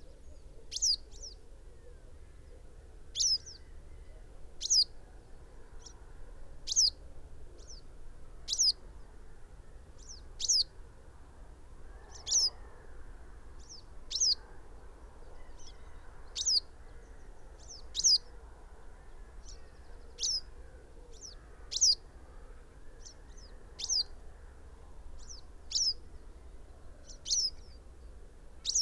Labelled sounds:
Western Yellow Wagtail (Motacilla flava)